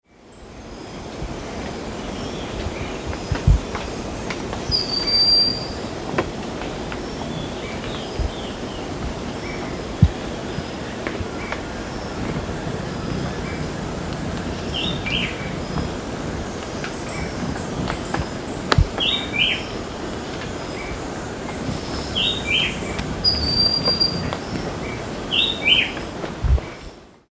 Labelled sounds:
Broad-winged Hawk (Buteo platypterus)
- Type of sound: call
- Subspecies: platypterus
- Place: Carchi: Chilma, Ecuador
- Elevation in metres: 2165
- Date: 2002-03-02 07:05